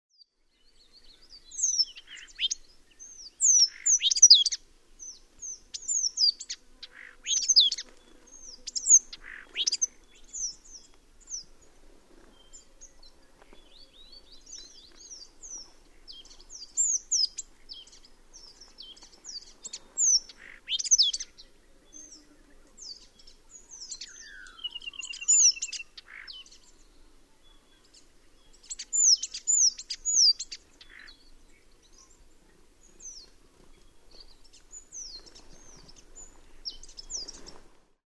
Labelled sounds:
Chestnut-rumped Thornbill (Acanthiza uropygialis)
- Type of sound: call
- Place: Patchewollock Bushland Reserve, Victoria, Australia
- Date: 2023-10-18 08:00